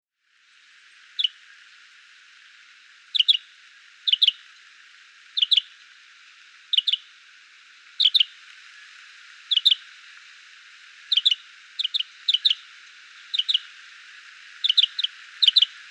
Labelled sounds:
Long-tailed Silky-flycatcher (Ptiliogonys caudatus)
- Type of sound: call
- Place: Providencia road, Cerro de la Muerte, San José, Costa Rica
- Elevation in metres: 2700
- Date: 2010-03-18 16:00
- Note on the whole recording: (Background: Golden-browed Chlorophonia)